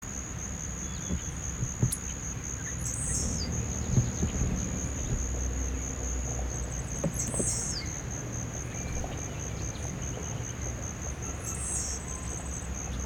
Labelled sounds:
Blue-black Grassquit (Volatinia jacarina)
- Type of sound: song
- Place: Arenal Observatory Lodge, Fortuna, Costa Rica
- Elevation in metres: 260
- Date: 2017-01-13 06:00